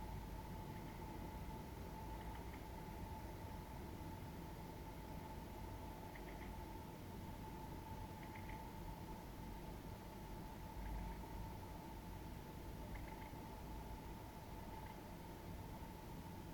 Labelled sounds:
Common Moorhen (Gallinula chloropus)
- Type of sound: nocturnal flight call
- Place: Barcelonès (near Barcelona), Barcelona, Catalunya, Spain
- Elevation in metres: 60
- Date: 2020-04-07 02:59